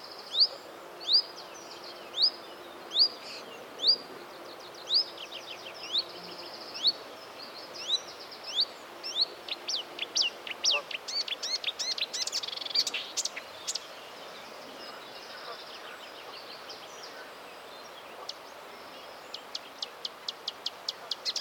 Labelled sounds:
Marsh Warbler (Acrocephalus palustris)
- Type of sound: song